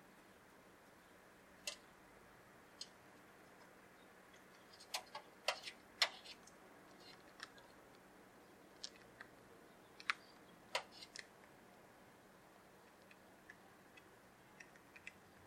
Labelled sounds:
Hooded Crow (Corvus cornix)